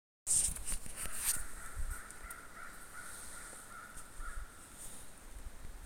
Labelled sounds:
American Crow (Corvus brachyrhynchos)
- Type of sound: call
- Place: Les Laurentides Regional County Municipality (near Val-David), Laurentides, Quebec, Canada
- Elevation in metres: 460
- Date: 2022-09-15 10:00